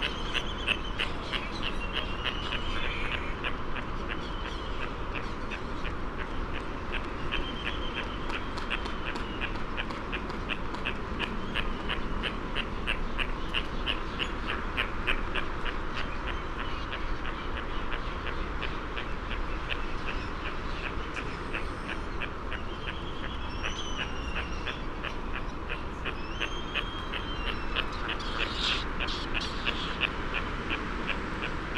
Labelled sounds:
White Tern (Gygis alba)
- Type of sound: call